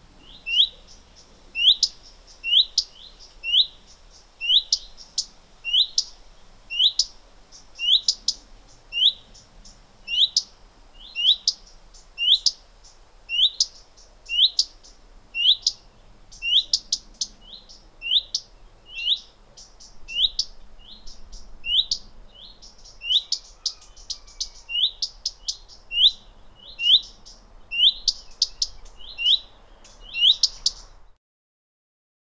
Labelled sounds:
Common Redstart (Phoenicurus phoenicurus)
- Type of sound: alarm call